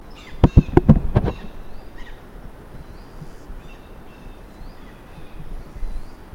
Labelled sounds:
Golden-plumed Parakeet (Leptosittaca branickii)
- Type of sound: flight call
- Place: Reserva Tapichalaca, Sendero Jocotoco (vista at ridge), Zamora Chinchipe, Ecuador
- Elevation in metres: 2600
- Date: 2020-02-05 18:31